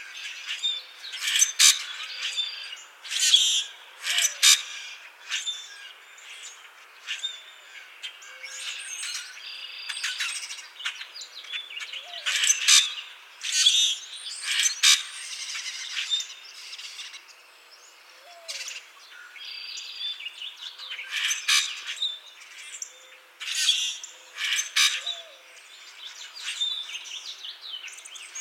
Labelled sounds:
Common Grackle (Quiscalus quiscula)